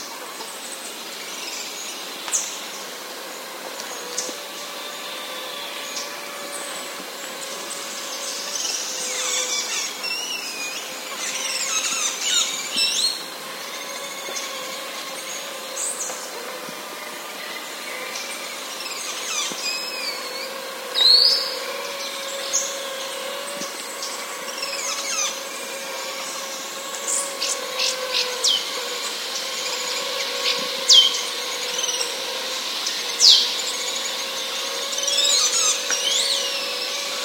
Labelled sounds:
Pink-throated Becard (Pachyramphus minor)
- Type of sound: call